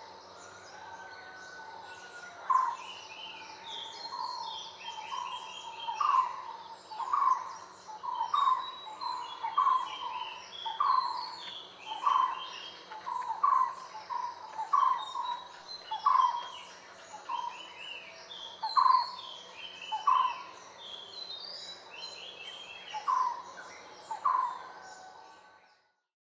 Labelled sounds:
Brown-headed Barbet (Psilopogon zeylanicus)
- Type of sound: song